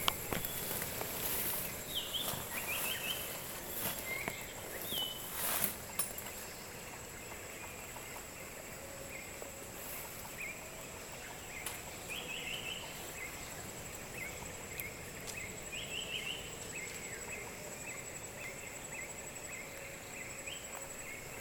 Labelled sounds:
Common Iora (Aegithina tiphia)
- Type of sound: song
- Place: Meru Betiri national park, Indonesia
- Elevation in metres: 10
- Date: 2017-09-08 11:30